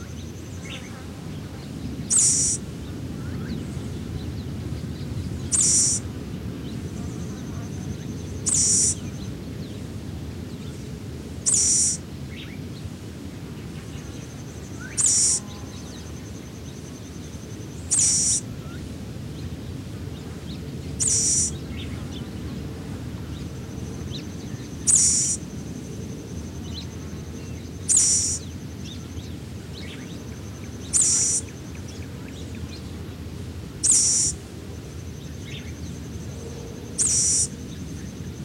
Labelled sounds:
Crimson-breasted Finch (Rhodospingus cruentus)
- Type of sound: song